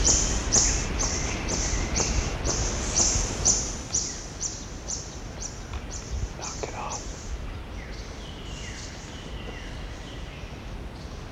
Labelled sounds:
Palawan Flowerpecker (Prionochilus plateni)
- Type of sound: call
- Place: St. Paul's Subterranean N.P., Philippines
- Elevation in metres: 50
- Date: 1997-02-16
- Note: bird seen, calling naturally